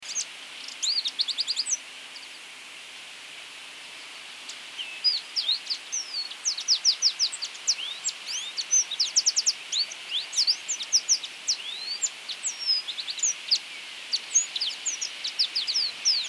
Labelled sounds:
Drakensberg Siskin (Crithagra symonsi)
- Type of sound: song
- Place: Sani Pass road switchbacks, Maloti-Drakensberg Park (near Mkhomazi Wilderness area), East Griqualand, KwaZulu-Natal, South Africa
- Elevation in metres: 2700
- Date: 2019-11-11 10:54